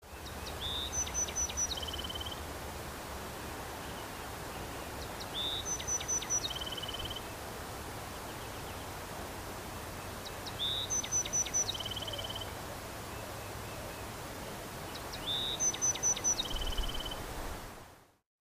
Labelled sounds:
Bewick's Wren (Thryomanes bewickii)
- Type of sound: song
- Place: Garner St Pk, Uvalde Co., TX, United States